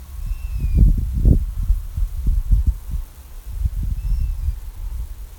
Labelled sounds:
Long-eared Owl (Asio otus)
- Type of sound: begging call, call
- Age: juvenile
- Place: Støvring, Rebild Municipality, North Denmark Region, Denmark
- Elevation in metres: 40
- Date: 2017-06-16 23:30
- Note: Please help identify